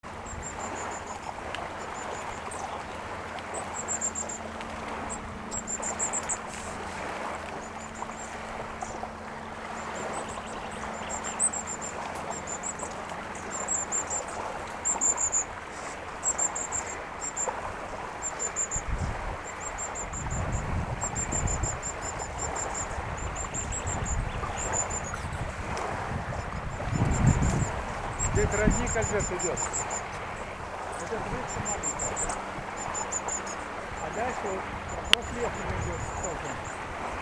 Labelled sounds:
Long-tailed Tit (Aegithalos caudatus)
- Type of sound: begging call
- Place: Vodoleyevo, Mariinsko-Posadsky District, Chuvashia, Russian Federation
- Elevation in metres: 80
- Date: 2020-06-13 08:00